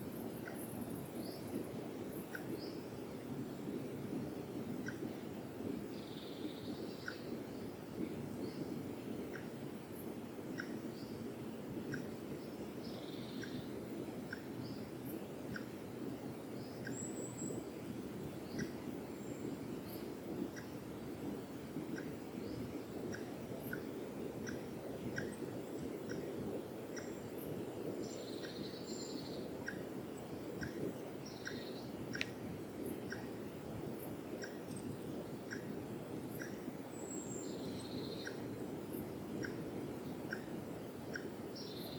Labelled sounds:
Grey-headed Woodpecker (Picus canus)